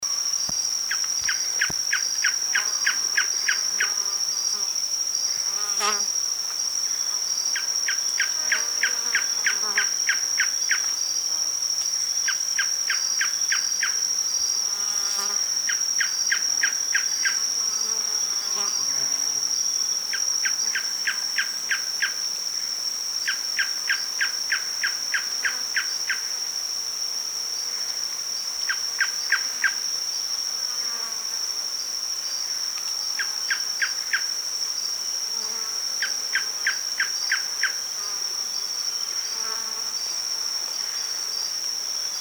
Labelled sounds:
Southern White-fringed Antwren (Formicivora grisea)
- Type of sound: call, song
- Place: Altos, Piaui, Brazil
- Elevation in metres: 220
- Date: 1998-03-06 07:05
- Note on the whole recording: edge of humid forest - male sings throughout - female calls and slightly higher pitched song at end